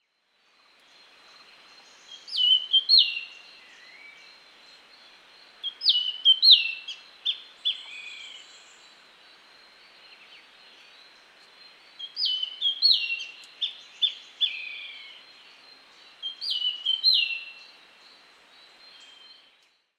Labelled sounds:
Javan Fulvetta (Alcippe pyrrhoptera)
- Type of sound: song
- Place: Gunung Halimun NP, West Java, Indonesia
- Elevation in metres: 1300
- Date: 2015-02-11 09:00